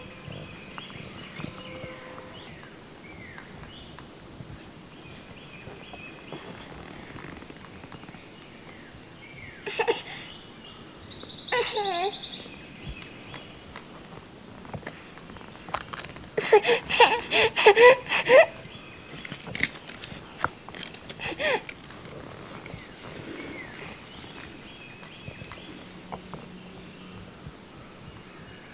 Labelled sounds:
Pine Warbler (Setophaga pinus)
- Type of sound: song